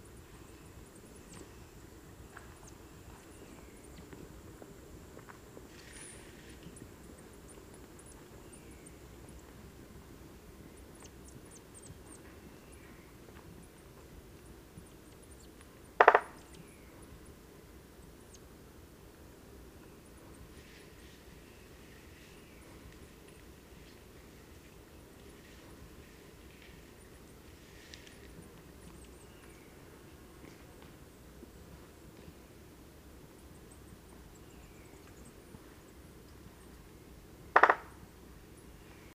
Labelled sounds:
Powerful Woodpecker (Campephilus pollens)
- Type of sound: drumming
- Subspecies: pollens
- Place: Bellavista, Pichincha, Ecuador
- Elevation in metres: 2200
- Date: 2010-07-27 09:30